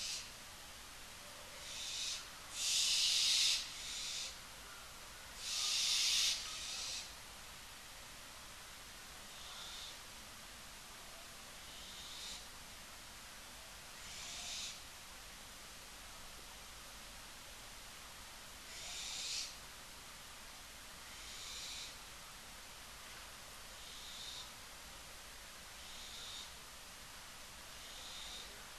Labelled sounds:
Western Barn Owl (Tyto alba)
- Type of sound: begging call